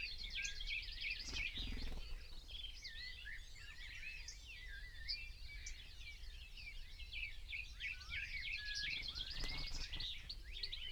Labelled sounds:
European Goldfinch (Carduelis carduelis)
- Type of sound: song